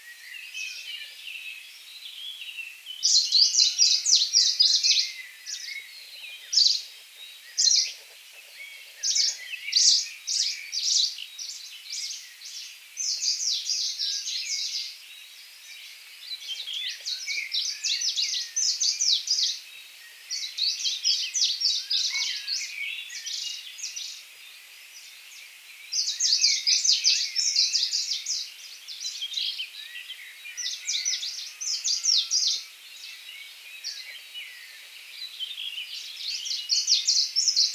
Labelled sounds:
Green Warbler (Phylloscopus nitidus)